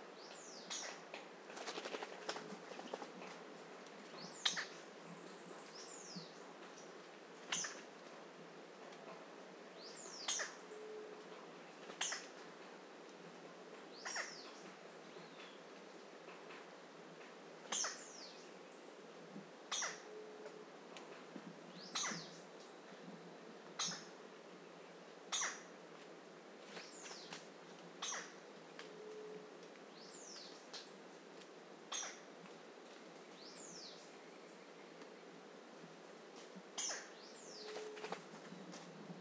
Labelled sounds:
Robust Woodpecker (Campephilus robustus)
- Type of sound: song